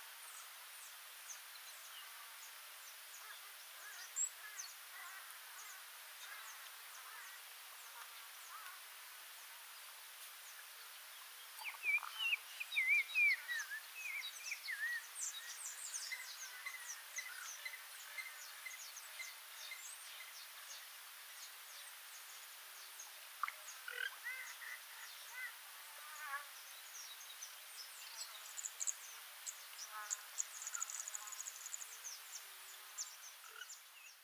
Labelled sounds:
Northern Red Bishop (Euplectes franciscanus)
- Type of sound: song